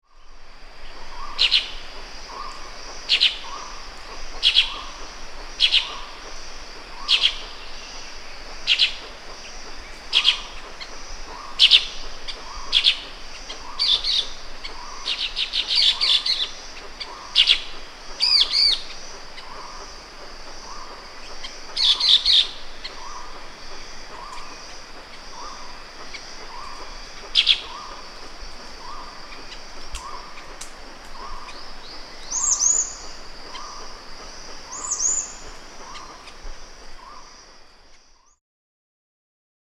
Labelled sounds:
Sultan Tit (Melanochlora sultanea)
- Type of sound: call
- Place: Tam Dao, Vietnam
- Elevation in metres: 800